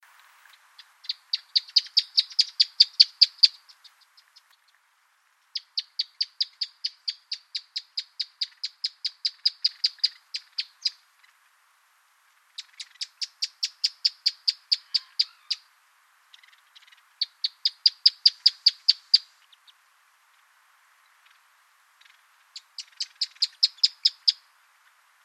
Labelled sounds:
Bolivian Earthcreeper (Tarphonomus harterti)
- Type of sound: song
- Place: Comarapa, Manuel María Caballero, Santa Cruz, Bolivia
- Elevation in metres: 1800
- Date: 2015-05-03 15:30